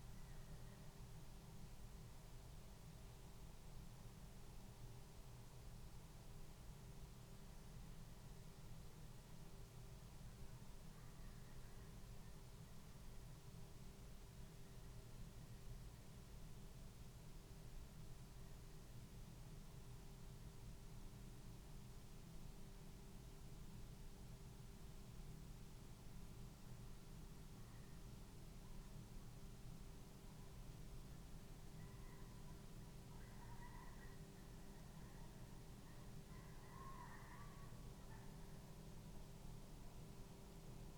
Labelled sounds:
Tawny Owl (Strix aluco)